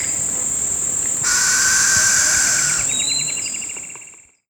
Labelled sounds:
Yellow-throated Woodpecker (Piculus flavigula)
- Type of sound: call
- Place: Reserva Natural Palmarí, Rio Javarí, AM, Brazil
- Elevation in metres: 80
- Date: 2020-09-28 10:00